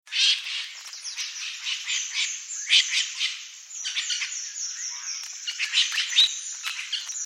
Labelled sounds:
Greater Vasa Parrot (Coracopsis vasa)
- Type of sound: call
- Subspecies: drouhardi
- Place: Ifaty (Mossa park), ca 26 km N of Toliara, Toliara Prov., Madagascar
- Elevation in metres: 20
- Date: 2010-11-06 5:29